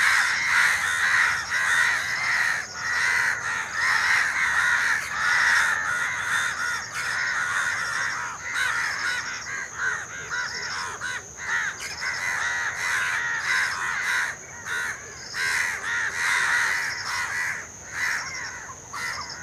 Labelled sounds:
House Crow (Corvus splendens)
- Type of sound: flight call